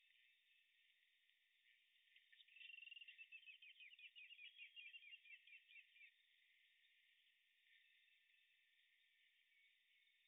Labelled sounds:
African Rail (Rallus caerulescens)
- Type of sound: song
- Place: Zouoba, Sembe, Sangha, Congo (Brazzaville)
- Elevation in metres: 440
- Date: 2022-01-28 10:00